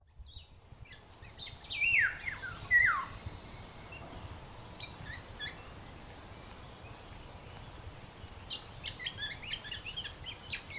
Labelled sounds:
Eurasian Golden Oriole (Oriolus oriolus)
- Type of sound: call, song, subsong
- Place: Villa Passo, TE, Italy
- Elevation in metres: 600
- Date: 2019-05-18 11:30
- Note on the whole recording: Warbling subsong